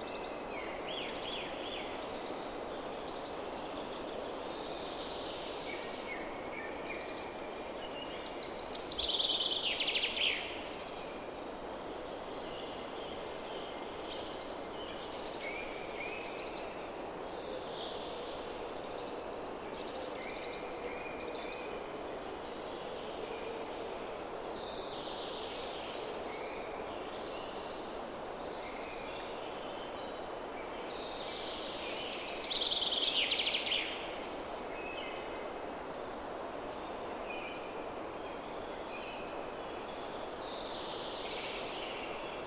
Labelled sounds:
Hazel Grouse (Tetrastes bonasia)
- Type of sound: song